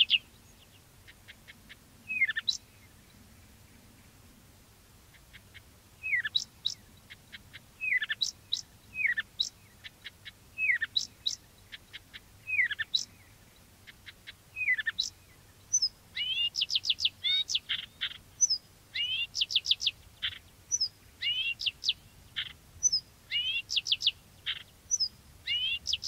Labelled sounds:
Blyth's Reed Warbler (Acrocephalus dumetorum)